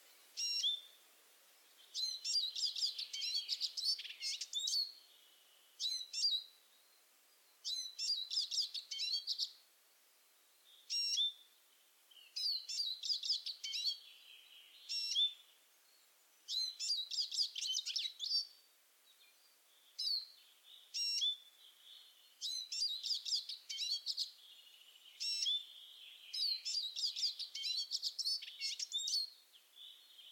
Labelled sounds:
Eurasian Siskin (Spinus spinus)
- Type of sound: song
- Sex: male
- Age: adult
- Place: Snieznik Massif, Sudeten, Kłodzko County, Lower Silesian Voivodeship, Poland
- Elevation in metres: 1200
- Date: 2023-06-04 18:10
- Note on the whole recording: upper sub-alpine forest - spruce